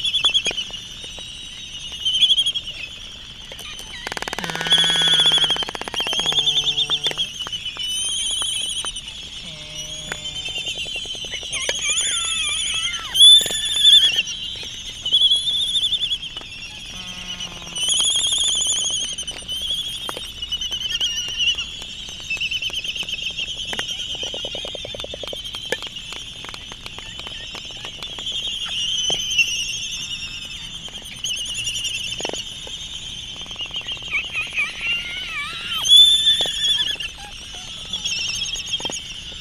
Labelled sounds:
Laysan Albatross (Phoebastria immutabilis)